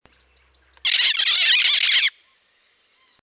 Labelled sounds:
Peach-fronted Parakeet (Eupsittula aurea)
- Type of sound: call
- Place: Aquidauana, MS. Fazenda Aguapé, Brazil
- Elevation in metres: 130
- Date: 2004-07-14 16:40
- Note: Rough pasture, with many low bacuri palms, beside gallery woodland along a lake - two birds, perched